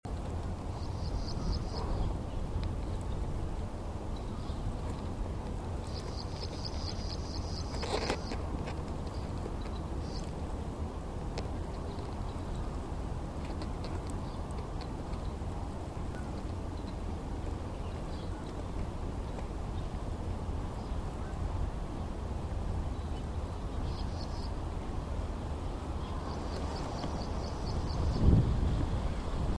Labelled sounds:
Delicate Prinia (Prinia lepida)
- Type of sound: call, song
- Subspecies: lepida
- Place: Abdali Farms, Kuwait
- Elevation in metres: 30
- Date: 2014-01-08 10:30
- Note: Singing and calling from a date palm, presumably subspecies irakensis by locality